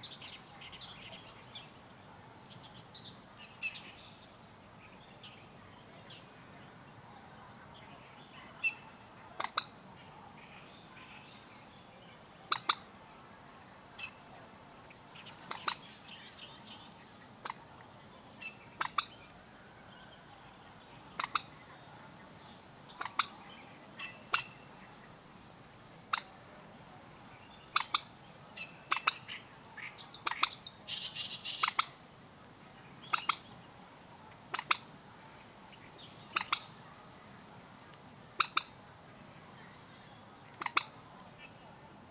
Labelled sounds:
Common Moorhen (Gallinula chloropus)
- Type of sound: call